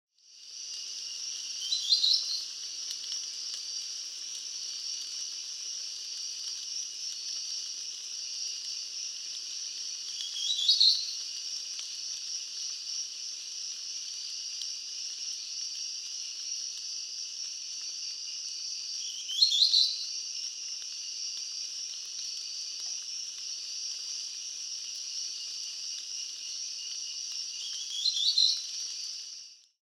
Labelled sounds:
Wedge-billed Woodcreeper (Glyphorynchus spirurus)